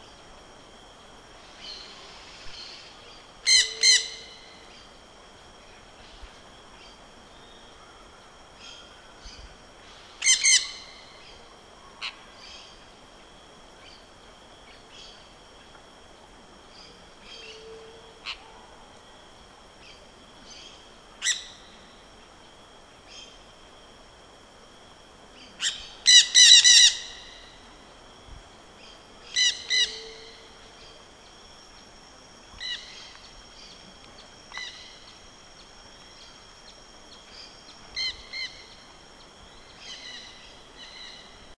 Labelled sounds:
Jandaya Parakeet (Aratinga jandaya)
- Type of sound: call